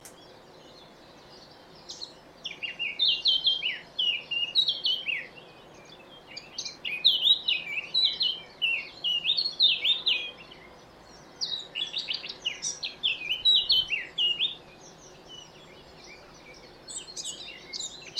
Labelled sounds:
Eurasian Blackcap (Sylvia atricapilla)
- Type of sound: song
- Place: Poitiers, Vienne, Nouvelle-Aquitaine, France
- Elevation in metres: 100
- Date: 2017-03-26 08:30
- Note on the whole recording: In a garden